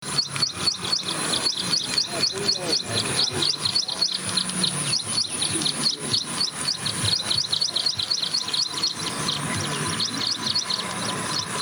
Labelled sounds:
Plain Prinia (Prinia inornata)
- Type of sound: call
- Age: adult
- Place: Einme (near Ywathit), Myaungmya, Ayeyarwady, Myanmar
- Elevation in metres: 10
- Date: 2017-07-27 09:00